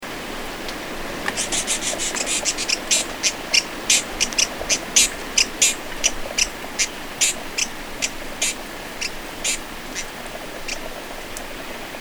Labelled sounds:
Hyacinth Visorbearer (Augastes scutatus)
- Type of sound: song
- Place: Santana do Riacho, Minas Gerais, Brazil
- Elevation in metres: 1100
- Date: 2016-10-02 07:30
- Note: 20min after playback